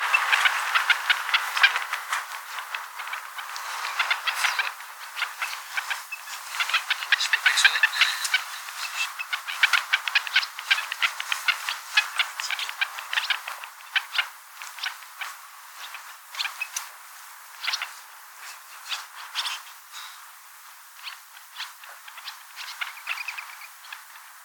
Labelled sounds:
Ruff (Calidris pugnax)
- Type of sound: call, call while feeding
- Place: Hyères, Var, Provence-Alpes-Côte d'Azur, France
- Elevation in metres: 0
- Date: 2017-04-27 18:30